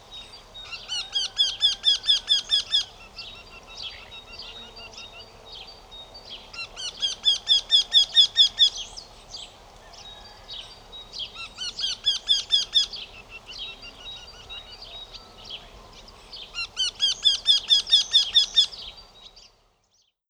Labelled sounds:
Eurasian Wryneck (Jynx torquilla)
- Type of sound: song